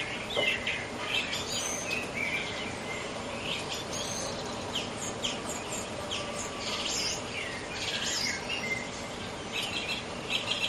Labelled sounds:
Song Thrush (Turdus philomelos)
- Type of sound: song